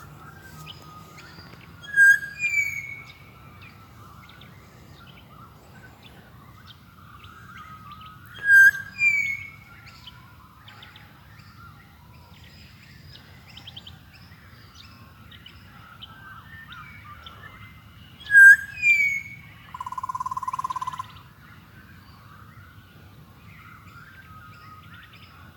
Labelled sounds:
Pied Butcherbird (Cracticus nigrogularis)
- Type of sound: dawn song
- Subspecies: nigrogularis
- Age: adult
- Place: Aspley, Brisbane City, Queensland, Australia
- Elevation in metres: 30
- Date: 2020-10-31 04:31
- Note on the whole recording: pre-dawn territorial vocalisations; same bird as XC599373, but some 15 minutes later and closer to sunrise and calls have changed